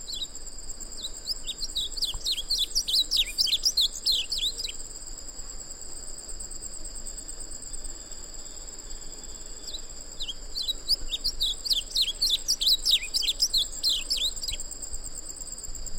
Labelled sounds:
Varied Bunting (Passerina versicolor)
- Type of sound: song